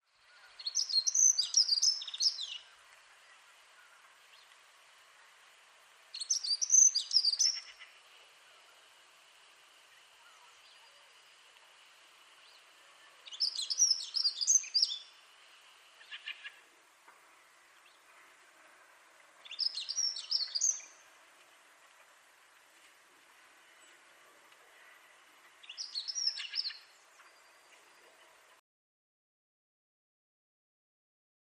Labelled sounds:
Dunnock (Prunella modularis)
- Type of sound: song
- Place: Brederolaan, Eindhoven, Noord-Brabant, Netherlands
- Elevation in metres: 20
- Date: 2017-01-31 09:47